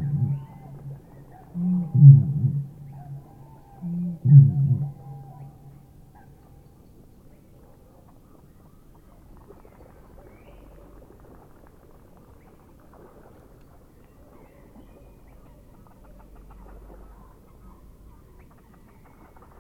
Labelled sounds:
Eurasian Bittern (Botaurus stellaris)
- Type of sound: song